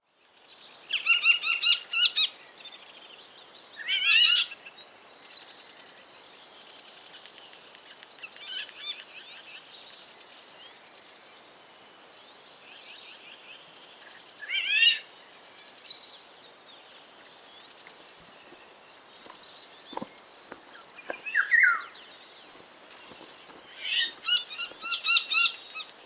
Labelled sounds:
Eurasian Golden Oriole (Oriolus oriolus)
- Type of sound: alarm call, call, song
- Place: Palupõhja, Puhja Parish, Tartu maakond, Estonia
- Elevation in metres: 40
- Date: 2021-06-16 07:30
- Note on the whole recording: Three birds chasing each other. Song and various calls, nice representation of vocal repertoire of the species. HPF NR, intervals shortened